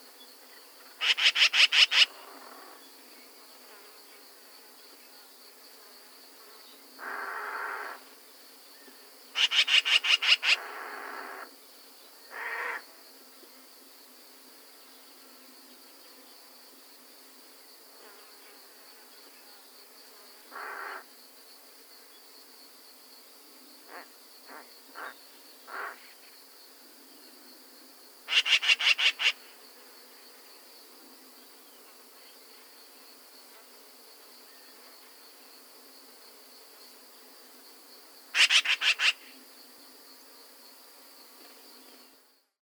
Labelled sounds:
Yellow-billed Magpie (Pica nuttalli)
- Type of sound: call